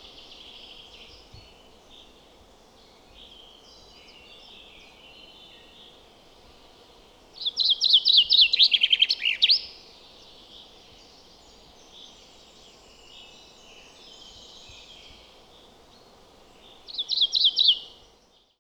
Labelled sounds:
Common Chaffinch (Fringilla coelebs)
- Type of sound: song